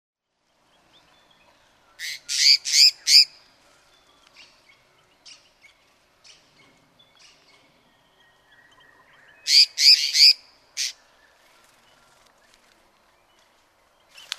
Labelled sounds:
Yellow-tufted Honeyeater (Lichenostomus melanops)
- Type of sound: call
- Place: One Eye State Forest, Heathcote, Victoria, Australia
- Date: 2023-10-15 12:00